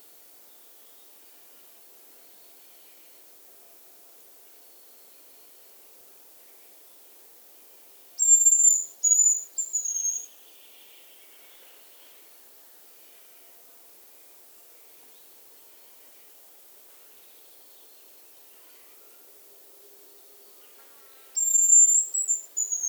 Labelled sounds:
Hazel Grouse (Tetrastes bonasia)
- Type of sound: song